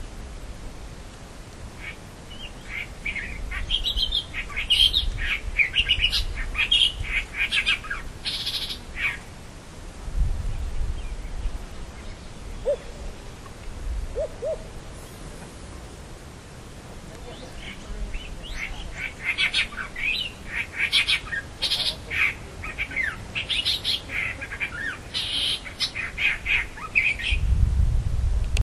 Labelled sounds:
Saipan Reed Warbler (Acrocephalus hiwae)
- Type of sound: song